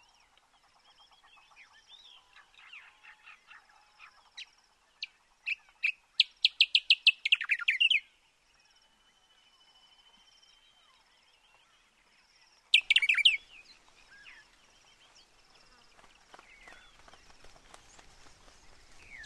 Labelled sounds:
Moustached Grass Warbler (Melocichla mentalis)
- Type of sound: song